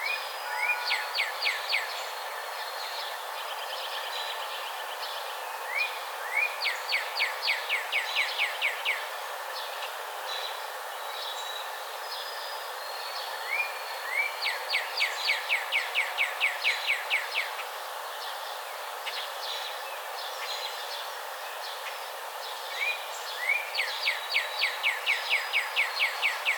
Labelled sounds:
Northern Cardinal (Cardinalis cardinalis)
- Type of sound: dawn song